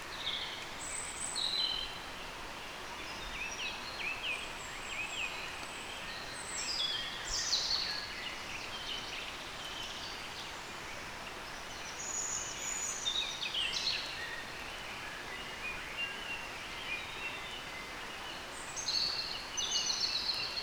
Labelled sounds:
European Robin (Erithacus rubecula)
- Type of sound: song